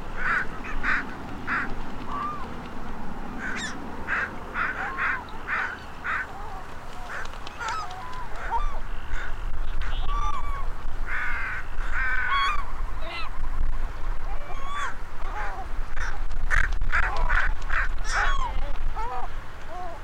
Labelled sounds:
American Crow (Corvus brachyrhynchos)
- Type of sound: call